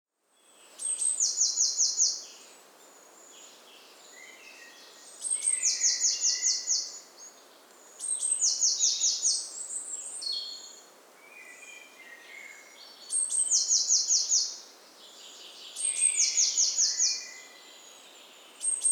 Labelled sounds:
Eurasian Blue Tit (Cyanistes caeruleus)
- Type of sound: song
- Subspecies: raddei
- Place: Makarud, Mazandaran Province, Iran
- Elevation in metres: 1400
- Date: 2022-04-19 15:55